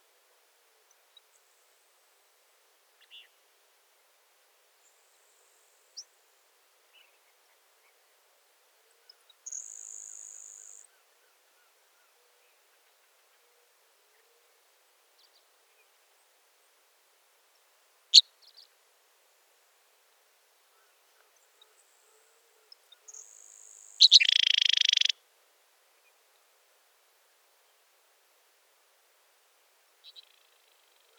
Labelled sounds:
Eastern Meadowlark (Sturnella magna)
- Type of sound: call